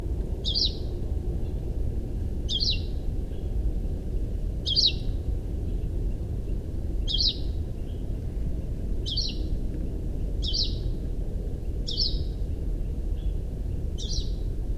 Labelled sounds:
Painted Whitestart (Myioborus pictus)
- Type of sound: call
- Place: Cerro Viejo San Augustin Cuyutlan, Jalisco, Mexico
- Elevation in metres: 1800
- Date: 2017-01-09 18:00
- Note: wildtronics mono amplified dr05 pine oak